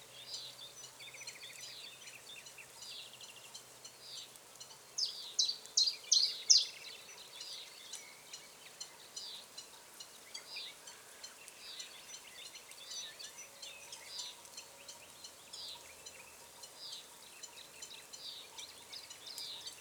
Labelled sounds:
Common Chiffchaff (Phylloscopus collybita)
- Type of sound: song